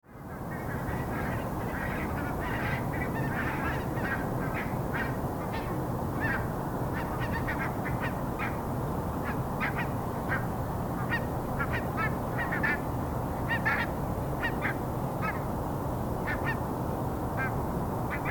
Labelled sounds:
Barnacle Goose (Branta leucopsis)
- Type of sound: flight call, nocturnal flight call
- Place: Helsinki, Helsinki, Uusimaa, Finland
- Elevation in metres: 40
- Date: 2019-10-09 00:48